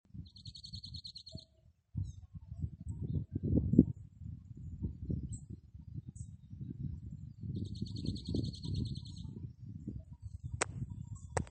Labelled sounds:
Cirl Bunting (Emberiza cirlus)
- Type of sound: call
- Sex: male
- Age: adult
- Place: Campo de Gibraltar (near Tarifa), Cádiz, Andalucía, Spain
- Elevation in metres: 340
- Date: 2020-11-09 10:30